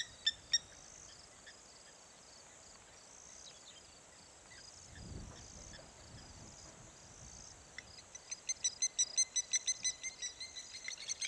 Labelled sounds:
Blacksmith Lapwing (Vanellus armatus)
- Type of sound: alarm call